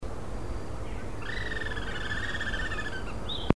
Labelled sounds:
Apical Flycatcher (Myiarchus apicalis)
- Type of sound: song
- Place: Barrio El Poblado (alrededores de San Gil), Vereda Buenos Aires, municipio San Gil, Santander, Colombia
- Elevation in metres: 1100
- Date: 2000-07-03 09:00